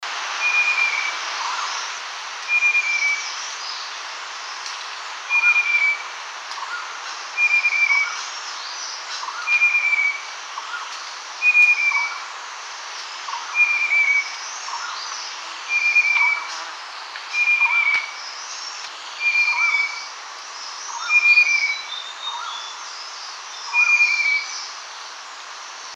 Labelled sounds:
Large Niltava (Niltava grandis)
- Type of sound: song
- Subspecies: decorata
- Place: east of Ho Tuyen Lam Lake, Dalat Plateau, Lam Ha District, Lâm Đồng, Vietnam
- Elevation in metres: 1500
- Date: 2014-03-09 11:14